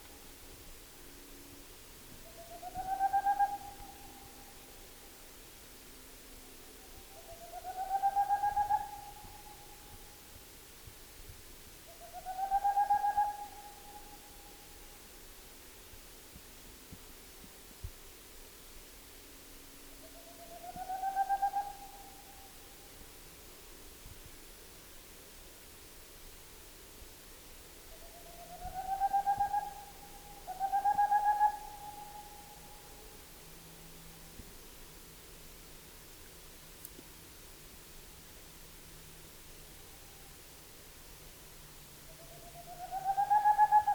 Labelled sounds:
Boreal Owl (Aegolius funereus)